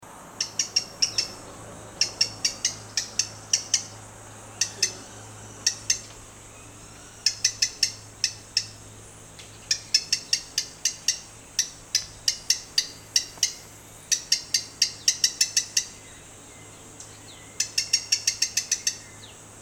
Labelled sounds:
Antioquia Wren (Thryophilus sernai)
- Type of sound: alarm call
- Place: Bolombolo, Antioquia, Colombia
- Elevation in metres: 750
- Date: 2017-08-18 10:00